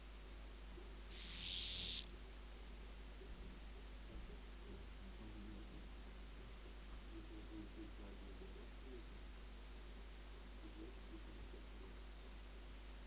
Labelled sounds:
Gran Sasso Italian Grasshopper (Italohippus monticola)
- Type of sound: calling song
- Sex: male
- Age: adult
- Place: Abruzzo, Campo Imperatore, Italy
- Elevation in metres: 1700
- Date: 1997-09-07 11:00
- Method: studio recording
- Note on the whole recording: Calling song, 24°C, mic, setting:10, social: m